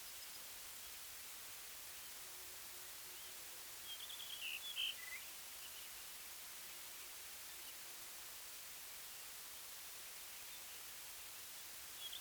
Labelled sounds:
Common Rock Thrush (Monticola saxatilis)
- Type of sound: song